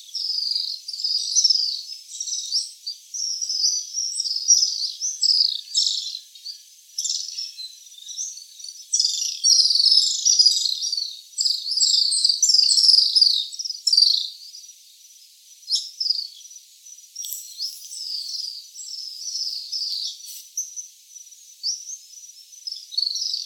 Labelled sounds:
Little Swift (Apus affinis)
- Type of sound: call
- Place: Satara Camp, Kruger National Park (near Kruger Park), Ehlanzeni, Mpumalanga, South Africa
- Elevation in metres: 260
- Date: 2022-05-17 06:00